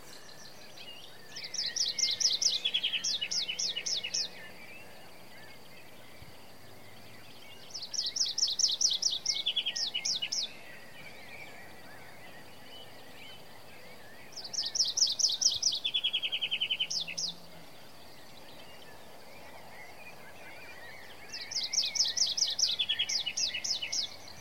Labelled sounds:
Tree Pipit (Anthus trivialis)
- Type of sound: song
- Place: Kuchak, Armenia
- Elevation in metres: 1900
- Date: 2014-05-23 17:00